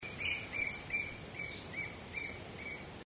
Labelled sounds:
Pied Avocet (Recurvirostra avosetta)
- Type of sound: call
- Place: Cresswell Pond, Northumberland, United Kingdom
- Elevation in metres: 2
- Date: 2011-05-19 18:00